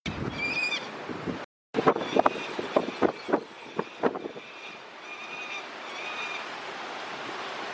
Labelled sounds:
Peregrine Falcon (Falco peregrinus)
- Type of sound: flight call
- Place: Gulf of Mexico - 310 km SSE of Padre Island, Texas, Mexico
- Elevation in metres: 0
- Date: 2023-10-07 18:00
- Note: Recorded with my Canon G7X camera and converted to MP3. High Pass Filter applied with Audacity. 3 Peregrine Falcons hunting over the boat and two of them make sounds when they came close to each other. I made several short videos between 18:00 and 18:30 and I got two that I could use and I put them together as one clip